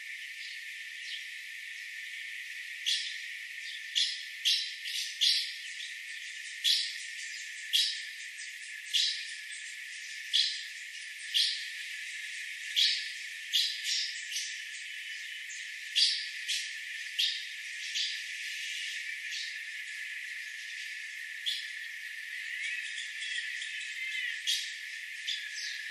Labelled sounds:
Common House Martin (Delichon urbicum)